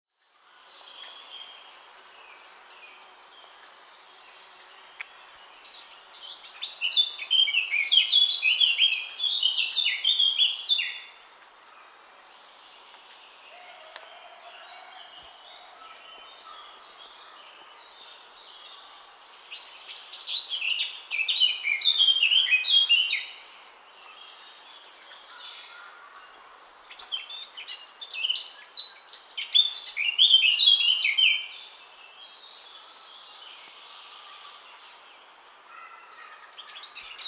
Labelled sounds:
Hawfinch (Coccothraustes coccothraustes)
- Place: Kreisfreie Stadt München (near München), Oberbayern, Bayern, Germany
- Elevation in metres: 550
- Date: 2021-06-16 11:30